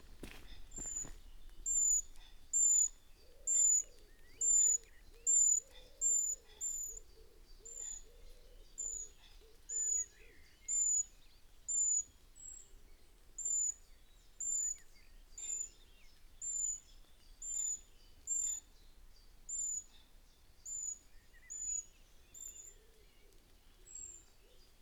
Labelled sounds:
Eurasian Treecreeper (Certhia familiaris)
- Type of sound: call
- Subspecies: britannica
- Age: juvenile
- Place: Ryedale District (near West Lutton), North Yorkshire, England, United Kingdom
- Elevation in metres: 100
- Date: 2021-07-04 07:15